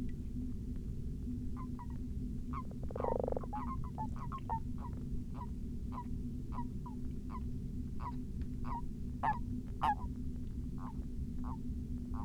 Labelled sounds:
Common Toad (Bufo bufo)
- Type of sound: advertisement call